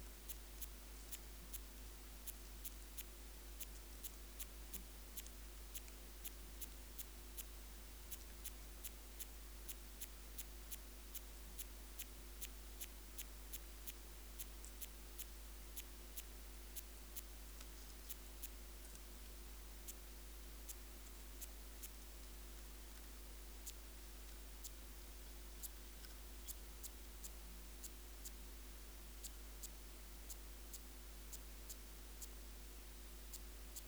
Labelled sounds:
Raymond's Bush-cricket (Yersinella raymondii)
- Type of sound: calling song
- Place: Foiba di Basovizza, loc1, Italy
- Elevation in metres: 380
- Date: 1995-10-31 02:00